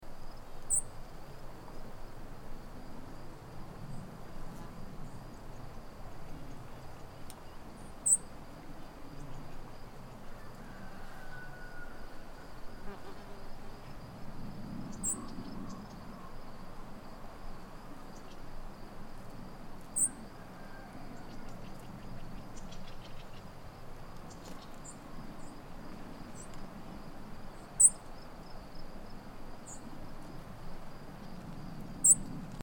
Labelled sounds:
Sooty Fox Sparrow (Passerella unalaschcensis)
- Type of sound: flight call
- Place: Pedder Bay, Metchosin, Vancouver Island, BC, Canada
- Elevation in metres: 10
- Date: 2012-09-22 10:00